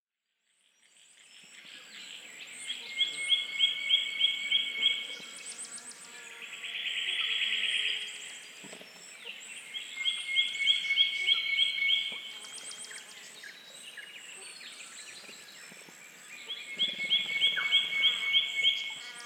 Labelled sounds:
Spotted Quail-thrush (Cinclosoma punctatum)
- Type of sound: call, song
- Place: Dunn's Swamp, Wollemi National Park, New South Wales, Australia
- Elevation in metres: 650
- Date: 2016-10-24 08:30
- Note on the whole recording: Typical loud whistled song with soft very high frequency (6700hz-9100Hz) whistles and trills in response from a second bird